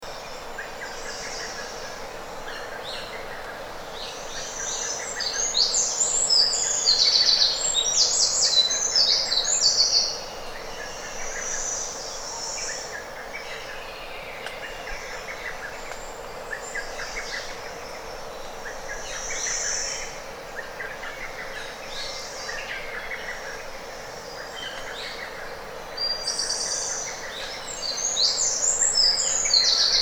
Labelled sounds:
Eurasian Wren (Troglodytes troglodytes)
- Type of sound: song
- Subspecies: mosukei
- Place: Miyake-jima, lakeside (2), Japan
- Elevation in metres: 60
- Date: 2013-06-19 07:18
- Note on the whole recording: Tall woodland understory. Same bird as XC155850